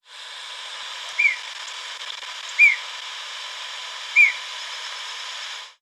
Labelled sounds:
Santa Marta Bush Tyrant (Myiotheretes pernix)
- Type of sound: call
- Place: Santa Marta Lorenzo road, Magdalena, Colombia
- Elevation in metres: 500
- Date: 1994-01-03 10:30
- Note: ID certainty 100%. (Archiv. tape 24 side A track 49 seq. A)